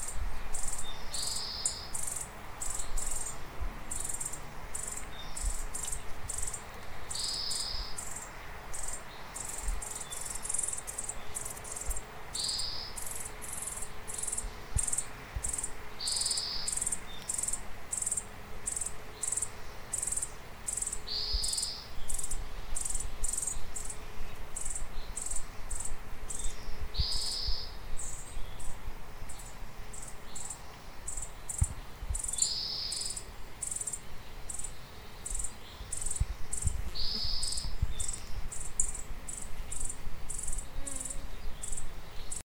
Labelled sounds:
Chipping Sparrow (Spizella passerina)
- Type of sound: call